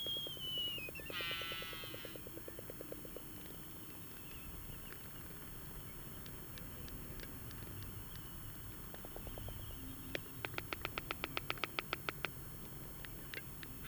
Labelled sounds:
Black-footed Albatross (Phoebastria nigripes)
- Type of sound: call